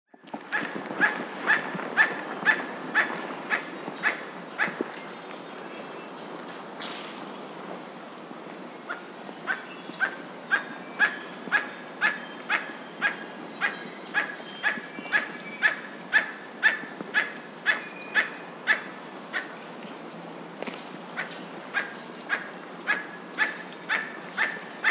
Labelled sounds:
Emerald Toucanet (Aulacorhynchus prasinus)
- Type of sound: song
- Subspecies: prasinus
- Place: Oaxaca-Tuxtepec Highway, above Valle Nacional, Oaxaca, Mexico
- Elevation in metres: 1600
- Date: 2017-12-23 07:00
- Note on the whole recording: Response to playback from an individual perched about 17m up in subtropical cloudforest along highway